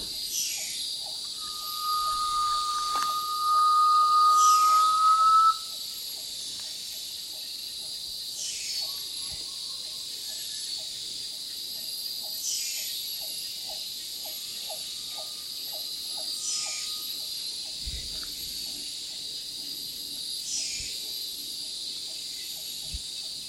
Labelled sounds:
Black-crowned Pitta (Erythropitta ussheri)
- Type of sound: song
- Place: Rainforest Discovery Center, Sepilok, Sabah, Borneo, Malaysia
- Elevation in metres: 20
- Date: 2015-08-13 16:30